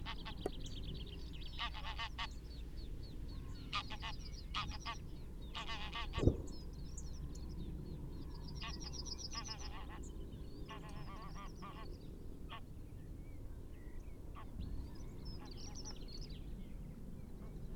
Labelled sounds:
Greylag Goose (Anser anser)
- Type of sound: call, flight call
- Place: Ryedale District (near West Lutton), North Yorkshire, England, United Kingdom
- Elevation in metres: 100
- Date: 2018-04-06 05:44
- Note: Greylag call ... not filtered ... parabolic ... background noise